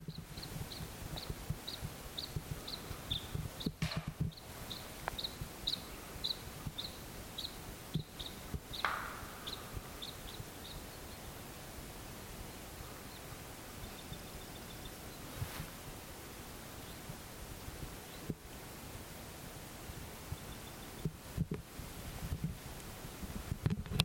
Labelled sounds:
Red Crossbill (Loxia curvirostra)
- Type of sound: flight call, song
- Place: Orrböle, Vännäs, Västerbotten County, Sweden
- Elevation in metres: 140
- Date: 2013-02-24 07:28
- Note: Tentatively identified as "Scarce crossbill"/type F vocal type, sensu Robb/Sound Approach. Fly-over record but possibly breeding in this area together with lots of other red crossbills (mosty type C, X, Y and Parrot crossbills). Includes flight calls but recording ending with song. At 0:03 one flight call which is more similar to "Glip crossbill" (type C). Habitat: spruce and pine dominated mature forest